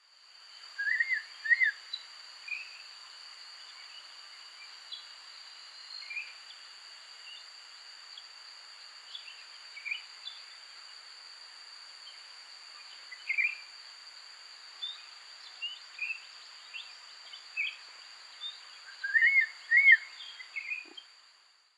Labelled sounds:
Crested Serpent Eagle (Spilornis cheela)
- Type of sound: flight call
- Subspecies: burmanicus
- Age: adult
- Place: Nakai Neua, Khammouane, Laos
- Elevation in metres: 650
- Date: 2021-07-12 08:30
- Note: Single ad. soaring over forest, calling twice in this cut, rather distant (louder at 0:18)